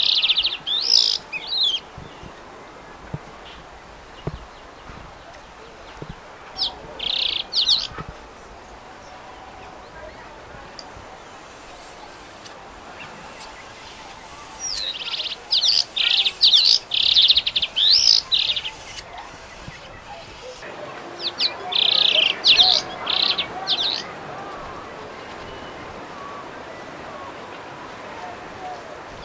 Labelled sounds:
Littoral Rock Thrush (Monticola imerina)
- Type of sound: song